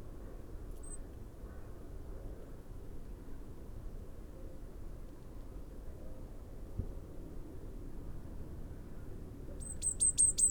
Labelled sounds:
Eurasian Blue Tit (Cyanistes caeruleus)
- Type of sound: call